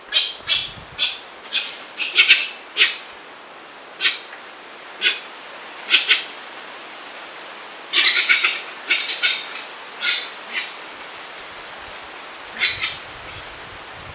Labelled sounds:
Grey-winged Trumpeter (Psophia crepitans)
- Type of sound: alarm call, call
- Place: Sistemas de Trilhas do PPBio, Parque Nacional do Viruá, Caracaraí, Roraima, Brazil
- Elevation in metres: 80
- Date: 2018-03-09 10:30